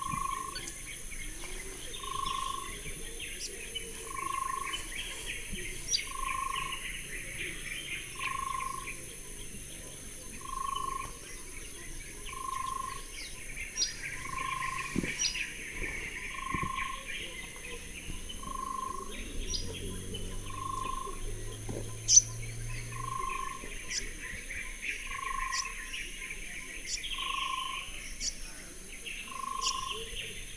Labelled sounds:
Lühder's Bushshrike (Laniarius luehderi)
- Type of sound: song
- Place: Ruhija, Bwindi Impenetrable Forest, Kisoro, Western Region, Uganda
- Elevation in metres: 2400
- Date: 2020-03-05 08:00